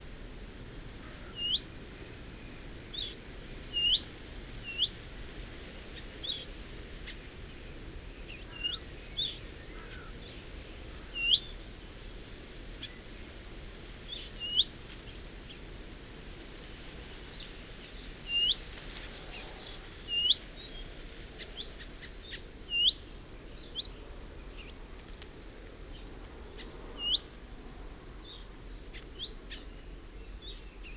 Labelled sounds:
Willow Warbler (Phylloscopus trochilus)
- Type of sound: call, song
- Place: Ryedale District (near West Lutton), North Yorkshire, England, United Kingdom
- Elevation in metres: 100
- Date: 2016-06-30 06:39
- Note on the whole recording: Willow warbler call ... not filtered ... parabolic ... background noise ... fledglings present ..?